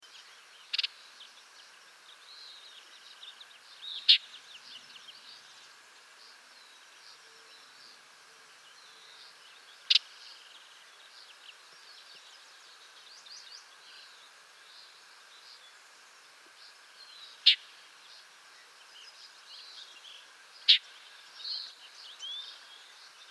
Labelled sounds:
Hooded Oriole (Icterus cucullatus)
- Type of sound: call
- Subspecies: nelsoni
- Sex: male
- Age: adult
- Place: Mike's Sky Rancho, Sierra San Pedro Martir, Baja California, Mexico
- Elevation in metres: 1200
- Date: 2021-05-19 06:26
- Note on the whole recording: a variety of calls, including a one-note burr, short rattles, ink from a one-year-old male